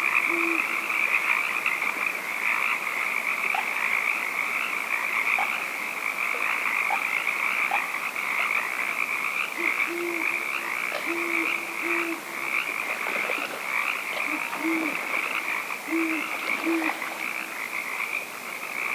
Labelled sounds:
Great Horned Owl (Bubo virginianus)
- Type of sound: song